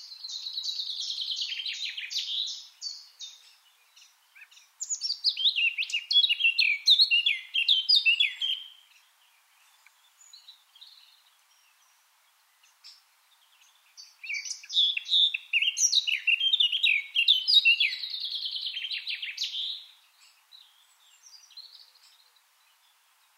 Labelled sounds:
Eurasian Blackcap (Sylvia atricapilla)
- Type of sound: song